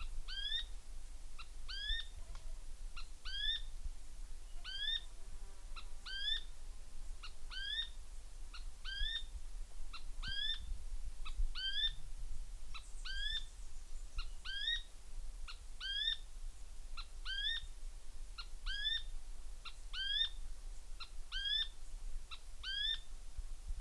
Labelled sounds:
Rufous Spinetail (Synallaxis unirufa)
- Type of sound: song